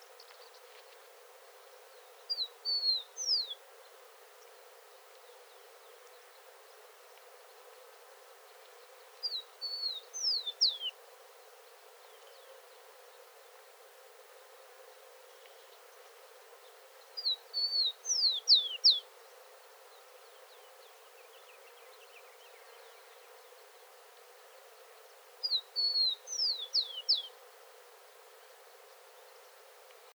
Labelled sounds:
Rufous-collared Sparrow (Zonotrichia capensis)
- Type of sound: song